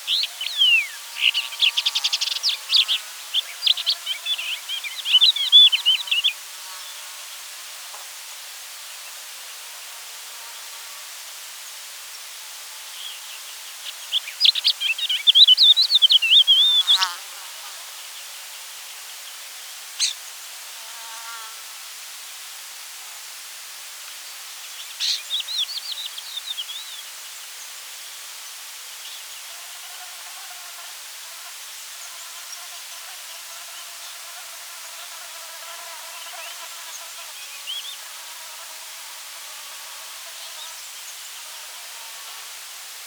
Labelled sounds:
Thekla's Lark (Galerida theklae)